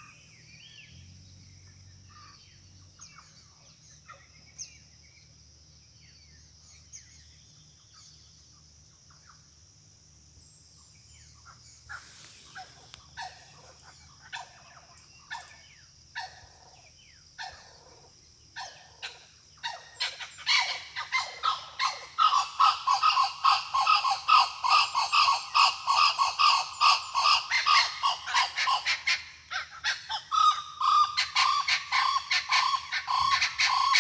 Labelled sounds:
Blue-winged Kookaburra (Dacelo leachii)